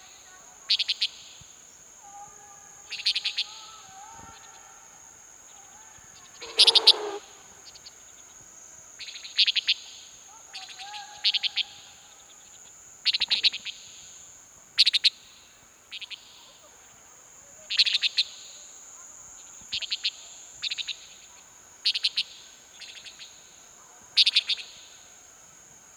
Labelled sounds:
Antillean Nighthawk (Chordeiles gundlachii)